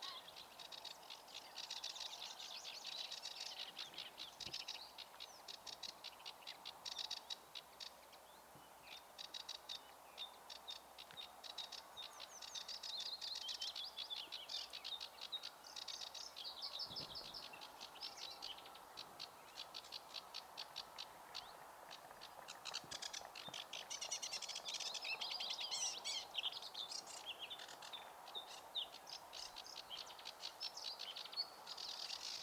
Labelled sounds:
Sedge Warbler (Acrocephalus schoenobaenus)
- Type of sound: song